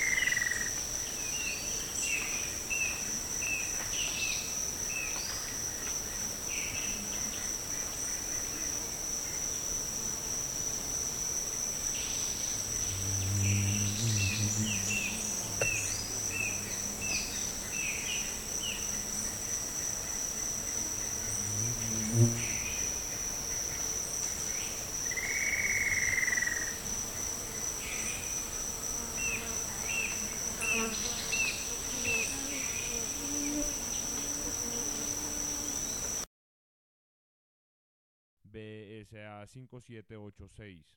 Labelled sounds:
Spot-backed Antwren (Herpsilochmus dorsimaculatus)